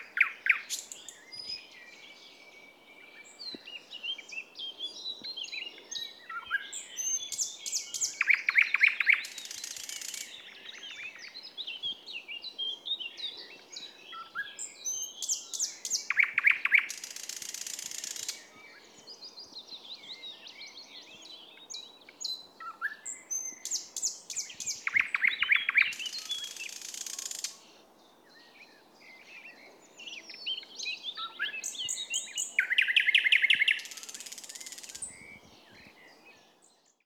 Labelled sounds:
Thrush Nightingale (Luscinia luscinia)
- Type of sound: song